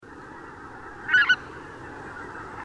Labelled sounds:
Greater White-fronted Goose (Anser albifrons)
- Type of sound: flight call
- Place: Objezierze, Wielkopolskie Voivodeship, Poland
- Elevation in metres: 60
- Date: 2014-03-09 11:30
- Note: Single flight call